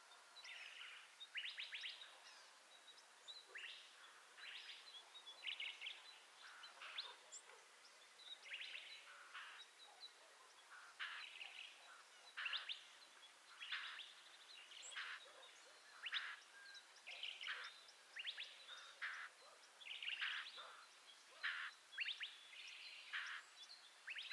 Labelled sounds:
Curve-billed Thrasher (Toxostoma curvirostre)
- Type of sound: call